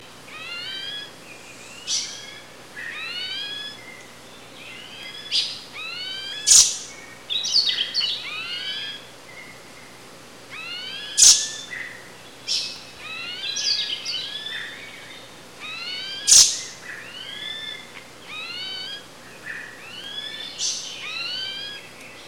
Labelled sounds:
Black-headed Nightingale-Thrush (Catharus mexicanus)
- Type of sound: call
- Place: Rancho El Cielo, Tamaulipas, Mexico
- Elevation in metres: 1000
- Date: 2000-06-04 14:00
- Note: ID certainty 100%. (Archiv. tape 103 side B track 14 seq. A)